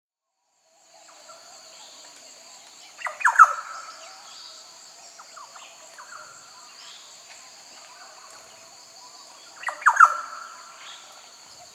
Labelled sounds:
Green Oriole (Oriolus flavocinctus)
- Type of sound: song
- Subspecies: flavotinctus
- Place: Twelve Mile Lagoon, Lakefield National Park, Queensland, Australia
- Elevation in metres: 50
- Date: 2018-09-04 07:30